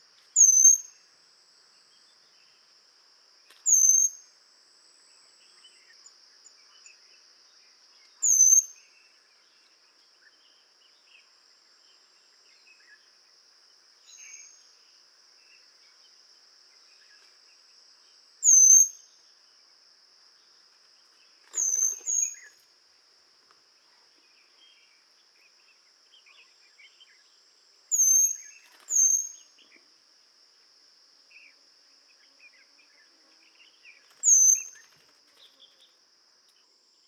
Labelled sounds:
Blue Whistling Thrush (Myophonus caeruleus)
- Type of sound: call